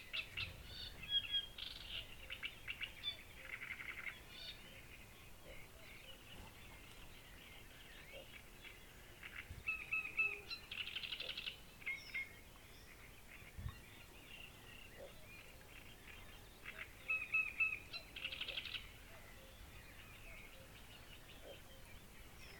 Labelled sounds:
Great Reed Warbler (Acrocephalus arundinaceus)
- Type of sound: song